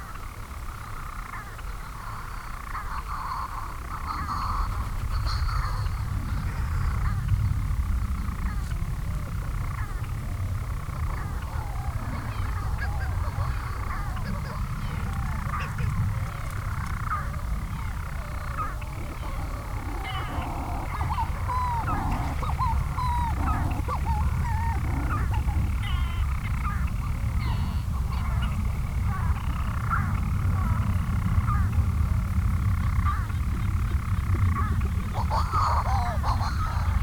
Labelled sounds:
Manx Shearwater (Puffinus puffinus)